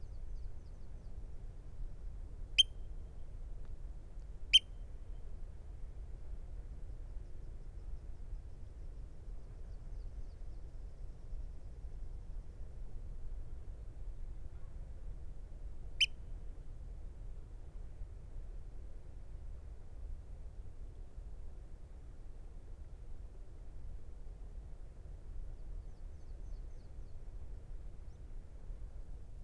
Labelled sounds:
Eurasian Oystercatcher (Haematopus ostralegus)
- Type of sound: call
- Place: Marloes and St. Brides, Pembrokeshire, Wales, United Kingdom
- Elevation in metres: 30
- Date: 2016-05-22 07:59